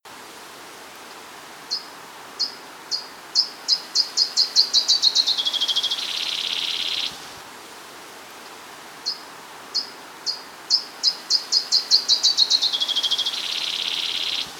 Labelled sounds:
Knysna Warbler (Bradypterus sylvaticus)
- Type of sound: song
- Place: Port Alfred, Western District, Eastern Cape, South Africa
- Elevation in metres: 20
- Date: 2015-07-12 15:00
- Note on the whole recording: Song given from dense cover in response to playback